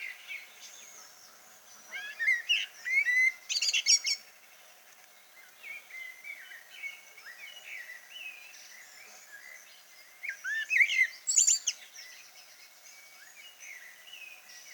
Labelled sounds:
Common Blackbird (Turdus merula)
- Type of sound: song